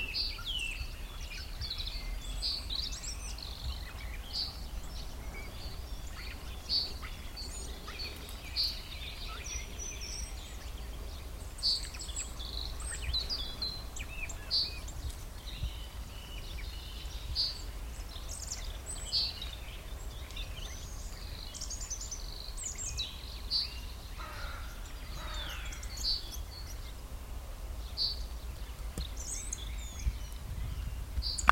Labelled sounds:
Eurasian Nuthatch (Sitta europaea)
- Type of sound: song